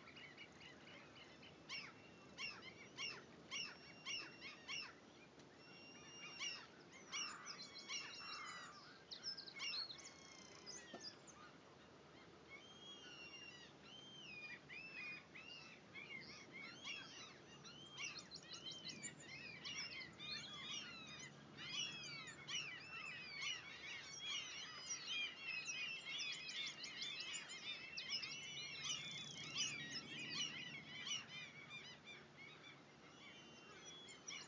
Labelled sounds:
Common Gull (Larus canus)
- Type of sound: call